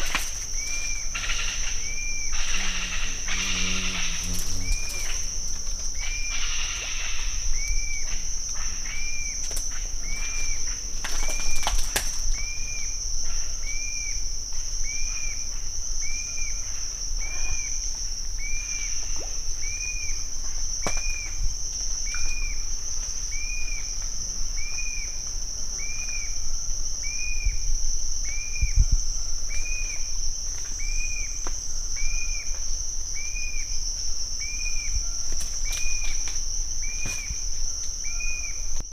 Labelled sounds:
Bronzy Jacamar (Galbula leucogastra)
- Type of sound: call